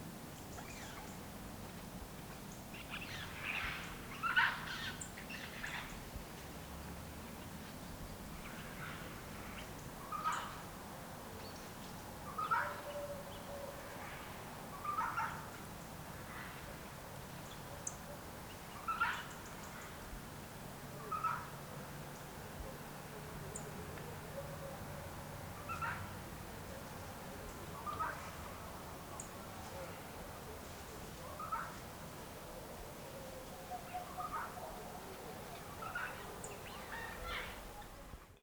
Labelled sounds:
Eurasian Jay (Garrulus glandarius)
- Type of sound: call